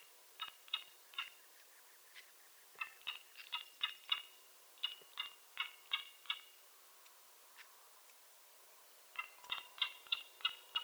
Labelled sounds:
Cactus Wren (Campylorhynchus brunneicapillus)